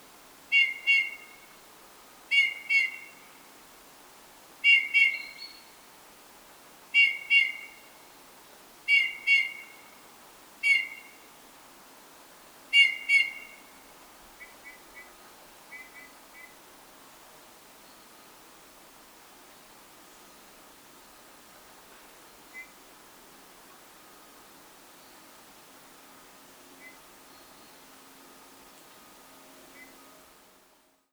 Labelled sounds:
Eurasian Bullfinch (Pyrrhula pyrrhula)
- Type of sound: call